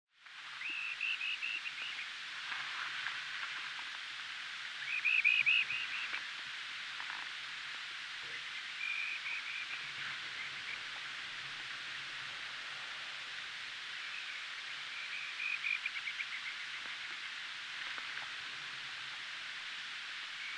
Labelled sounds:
Spike-heeled Lark (Chersomanes albofasciata)